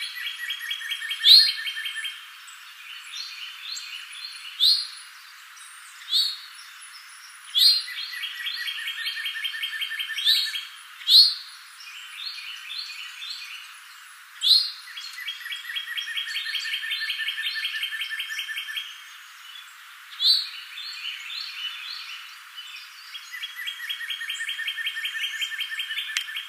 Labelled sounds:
Eastern Towhee (Pipilo erythrophthalmus)
- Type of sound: call